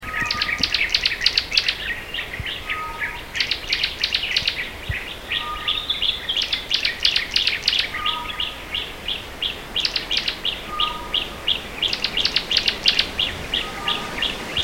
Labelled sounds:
Grey-backed Camaroptera (Camaroptera brevicaudata)
- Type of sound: call
- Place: Nyeri, Kenya
- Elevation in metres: 1800
- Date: 2016-01-27 10:25
- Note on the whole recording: Recording taken at the Dedan Kimathi University of Technology wildlife conservancy